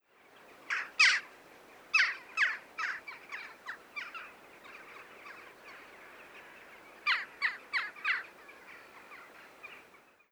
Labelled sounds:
Western Jackdaw (Coloeus monedula)
- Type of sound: flight call
- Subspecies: soemmerringii
- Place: Lange, Kastre Rural Municipality, Tartu maakond, Estonia
- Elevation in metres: 40
- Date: 2020-12-02 11:00